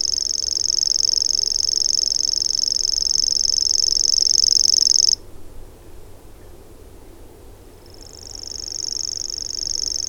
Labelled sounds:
Common Grasshopper Warbler (Locustella naevia)
- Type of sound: song